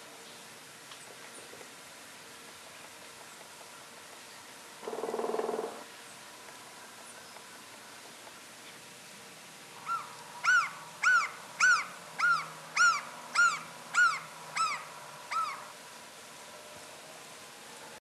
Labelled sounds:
Green-barred Woodpecker (Colaptes melanochloros)